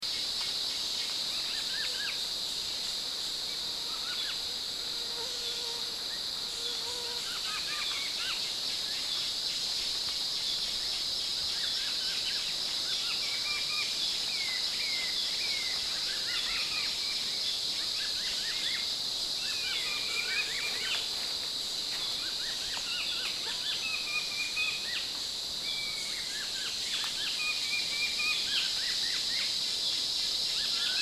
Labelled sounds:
Chestnut-rumped Babbler (Stachyris maculata)
- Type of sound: call
- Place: Rainforest Discovery Center, Sepilok, Sabah, Borneo, Malaysia
- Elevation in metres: 40
- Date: 2009-10-11 12:30